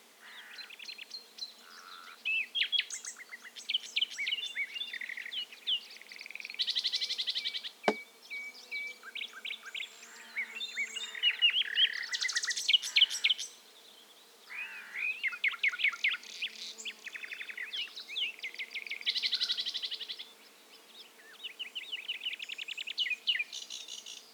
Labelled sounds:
Common Nightingale (Luscinia megarhynchos)
- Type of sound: song